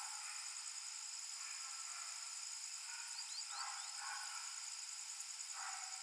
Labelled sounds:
Spotted Sandpiper (Actitis macularius)
- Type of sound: nocturnal flight call
- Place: Privanzas Los Mochis Ahome, Sinaloa, Mexico
- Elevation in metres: 10
- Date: 2019-08-13 21:30